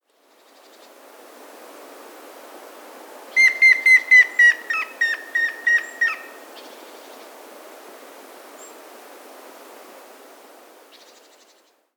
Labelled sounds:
Grey-headed Woodpecker (Picus canus)
- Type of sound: song
- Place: Hangon lintuasema, Finland
- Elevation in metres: 0
- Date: 2017-03-19 11:13